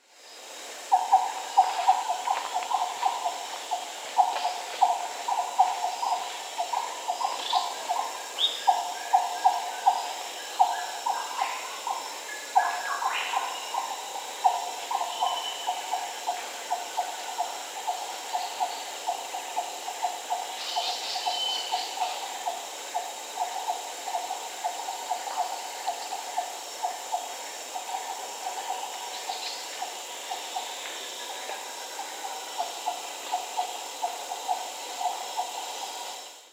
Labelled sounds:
Red-throated Barbet (Psilopogon mystacophanos)
- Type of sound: song
- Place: Trail to Krung Ching Waterfall, Khao Luang National Park, Thailand
- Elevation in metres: 300
- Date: 2016-04-20 09:00